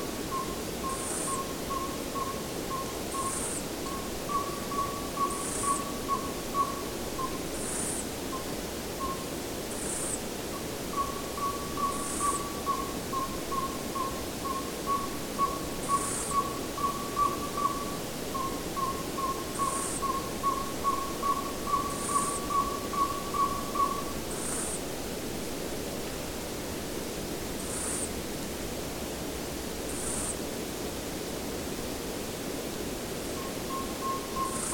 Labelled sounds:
Northern Saw-whet Owl (Aegolius acadicus)